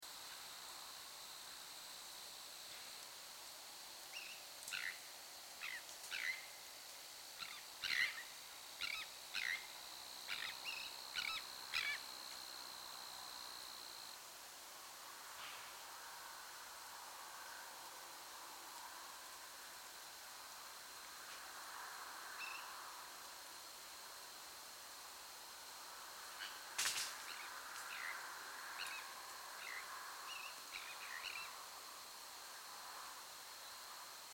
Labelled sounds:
Sandwich Tern (Thalasseus sandvicensis)
- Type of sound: flight call
- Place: Herbignac, Loire-Atlantique, Pays de la Loire, France
- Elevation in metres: 0
- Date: 2020-08-18 04:30